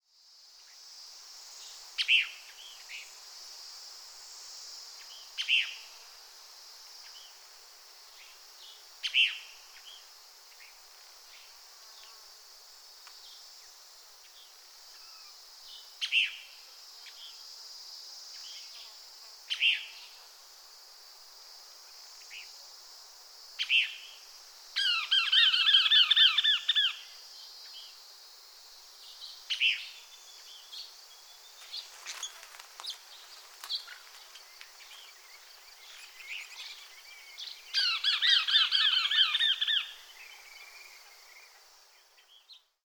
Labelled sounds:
Cassin's Kingbird (Tyrannus vociferans)
- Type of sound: call
- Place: Upper Cave Creek, Chiricahua Mountains, Cochise County, Arizona, United States
- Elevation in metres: 1730
- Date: 2007-07-06 13:34
- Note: Displays by two birds apparently nesting in a sycamore tree